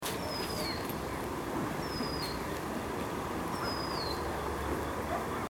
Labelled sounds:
Band-winged Nightjar (Systellura longirostris)
- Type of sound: song
- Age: adult
- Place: Cajicá, Cajicá, Cundinamarca, Colombia
- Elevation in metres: 2600
- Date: 2020-09-03 16:30